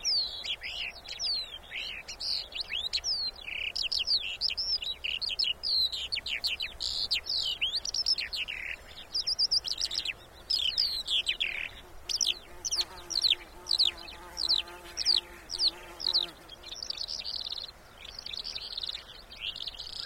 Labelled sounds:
Calandra Lark (Melanocorypha calandra)
- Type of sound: song